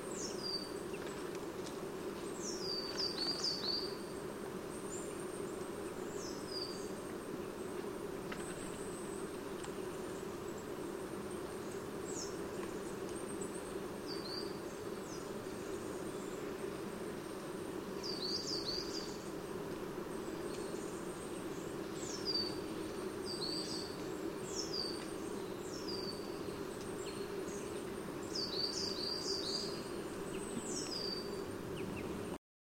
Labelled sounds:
Coal Tit (Periparus ater)